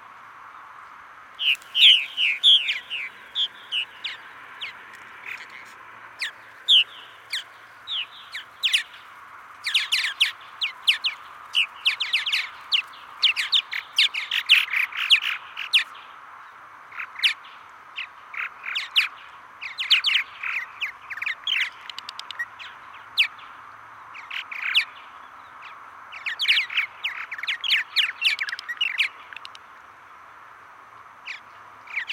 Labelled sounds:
Purple Martin (Progne subis)